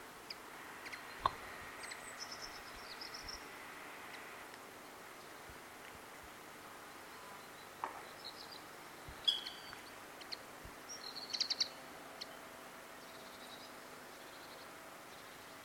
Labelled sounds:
Common Linnet (Linaria cannabina)
- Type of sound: call
- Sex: female, male
- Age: adult
- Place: Mušovića Rijeka, Opština Kolašin, Montenegro
- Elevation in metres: 1400
- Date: 2021-04-20 09:00
- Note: The pair, bathe in a puddle. Finally this is voices of fly away